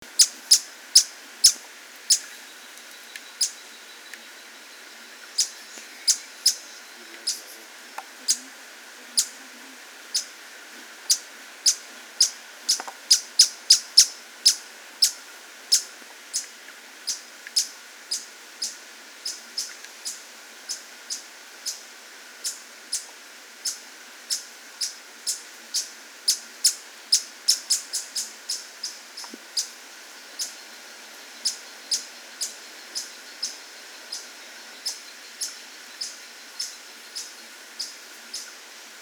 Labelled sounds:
Saw-billed Hermit (Ramphodon naevius)
- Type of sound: flight call
- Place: São Miguel Arcanjo, São Paulo, Brazil
- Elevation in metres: 800
- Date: 2020-06-18 06:30